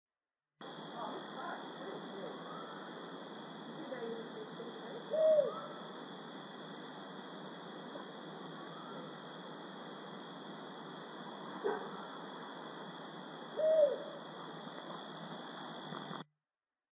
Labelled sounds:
Black Bittern (Ixobrychus flavicollis)
- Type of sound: call
- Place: Yaranabee Creek, Port Macquarie, New South Wales, Australia
- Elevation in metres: 30
- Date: 2013-11-15 20:00
- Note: Recording was on a basic mobile phone app. and has been edited. Call amplified and background noise reduced. Call is the "koor" sound at 0.05 and 0.13 seconds. Habitat = overgrown creek with permanent fresh water. Call heard late afternoon into the night for approximately 3 months (Sept to Dec 2013). Call was ID’d by Fred Van Gessel